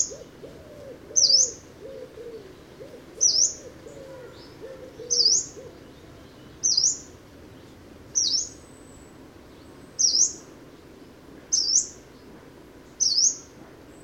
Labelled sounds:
Yellow-browed Warbler (Phylloscopus inornatus)
- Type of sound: call